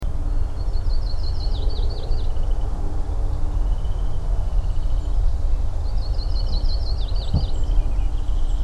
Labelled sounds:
Myrtle Warbler (Setophaga coronata)
- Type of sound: song
- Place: Wood Buffalo (near Fort McMurray), Division No. 16, Alberta, Canada
- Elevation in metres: 260
- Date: 2013-06-12 04:00